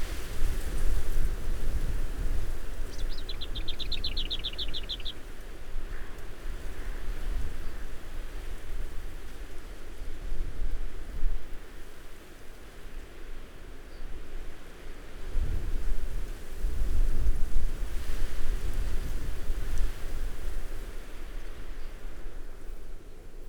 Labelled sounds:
Lesser Whitethroat (Curruca curruca)
- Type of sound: song